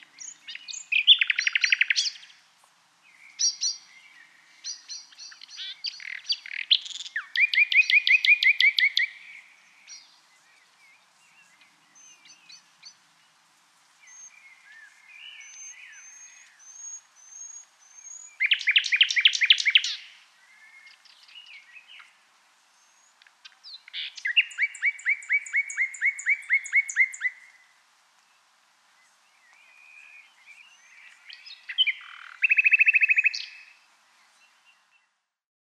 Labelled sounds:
Common Nightingale (Luscinia megarhynchos)
- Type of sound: song